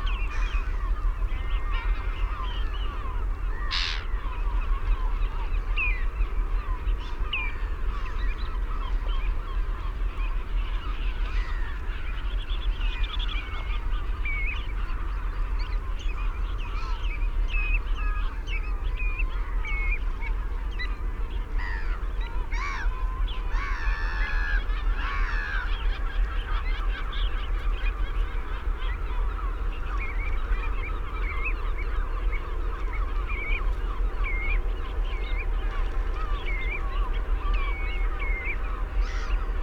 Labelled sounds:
Black-headed Gull (Chroicocephalus ridibundus)
- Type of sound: call